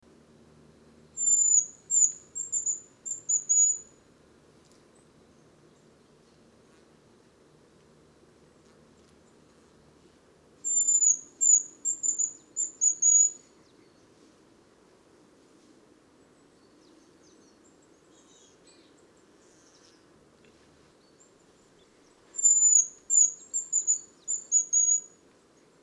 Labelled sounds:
Hazel Grouse (Tetrastes bonasia)
- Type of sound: song
- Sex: male
- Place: Pinsot, Isère, Auvergne-Rhône-Alpes, France
- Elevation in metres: 1200
- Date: 2016-08-26 10:00